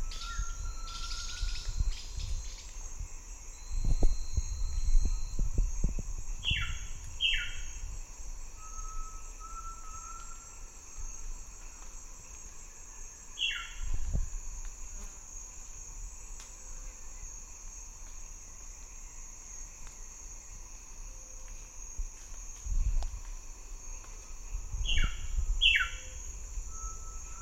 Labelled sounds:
Buff-breasted Wren (Cantorchilus leucotis)
- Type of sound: song